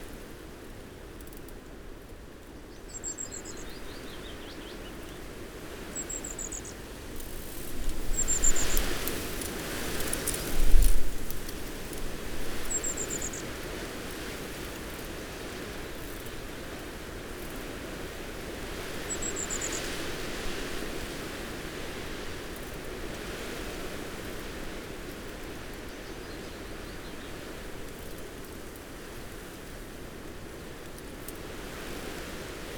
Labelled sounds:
Long-tailed Tit (Aegithalos caudatus)
- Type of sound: call
- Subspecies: rosaceus
- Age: adult
- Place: Ryedale District (near Helperthorpe), North Yorkshire, England, United Kingdom
- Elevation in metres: 80
- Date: 2020-05-23 08:15
- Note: Long-tailed tit call ... dpa 4060s in parabolic to MixPre3 ... not edited ... background noise